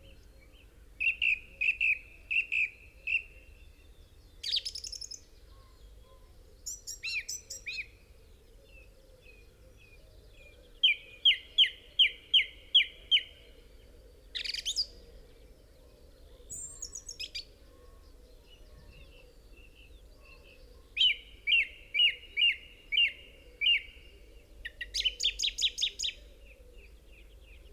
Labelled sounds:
Song Thrush (Turdus philomelos)
- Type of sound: song